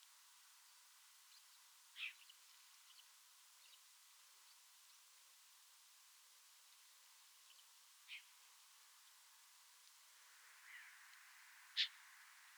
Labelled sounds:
Short-eared Owl (Asio flammeus)